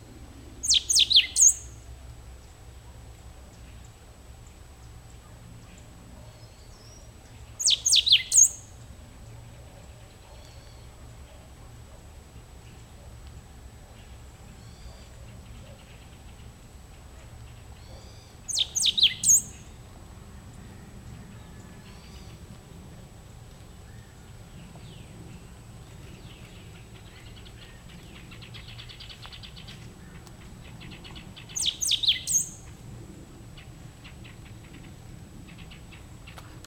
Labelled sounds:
Orange-billed Nightingale-Thrush (Catharus aurantiirostris)
- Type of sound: song